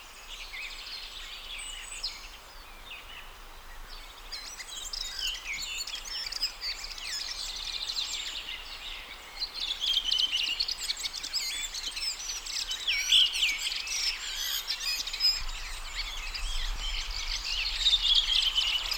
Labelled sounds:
Redwing (Turdus iliacus)